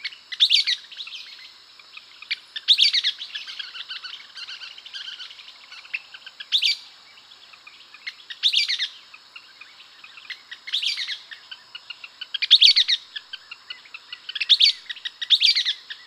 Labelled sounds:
Western Kingbird (Tyrannus verticalis)
- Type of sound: dawn song